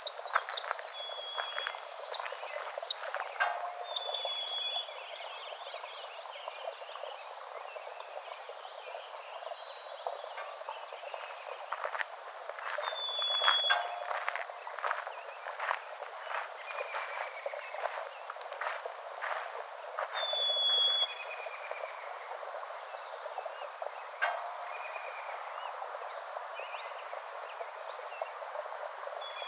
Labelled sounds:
White-throated Sparrow (Zonotrichia albicollis)
- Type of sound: song
- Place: Victoria, Subd. A (near Ingonish Beach), Victoria County, Nova Scotia, Canada
- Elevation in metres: 260
- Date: 2014-05-17 09:00
- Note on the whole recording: Clear recording except for the passing car, which totally destroys about 15sec of recording